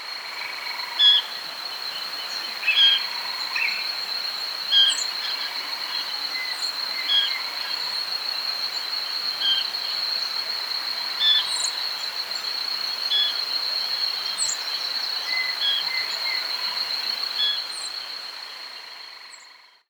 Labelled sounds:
Blue-fronted Parrotlet (Touit dilectissimus)
- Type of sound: flight call